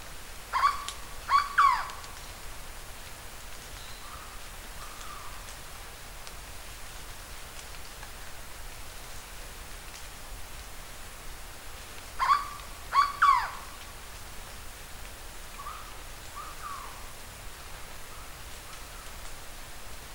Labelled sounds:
Hooded Berryeater (Carpornis cucullata)